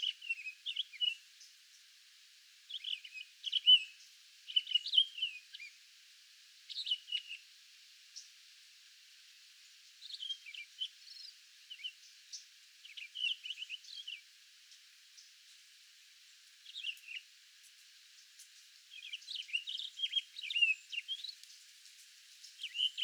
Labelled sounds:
Townsend's Solitaire (Myadestes townsendi)
- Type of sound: song